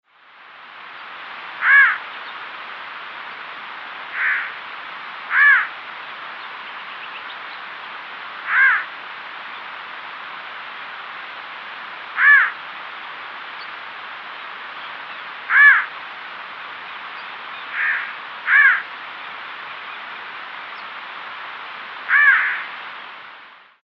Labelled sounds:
Barred Antshrike (Thamnophilus doliatus)
- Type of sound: call
- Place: Establecimiento Los Picasos, Tres Marias, Formosa, Argentina
- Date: 2005-11-03